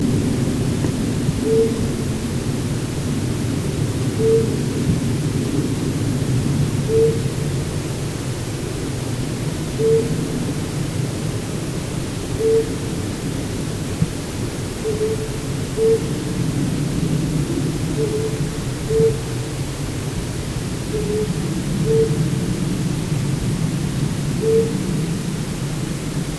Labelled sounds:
Flammulated Owl (Psiloscops flammeolus)
- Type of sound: call
- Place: Angeles Crest Highway, Cedar Spring Gate, San Gabriel Mountains, Los Angeles County, California, United States
- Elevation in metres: 2000
- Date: 2017-05-19 21:48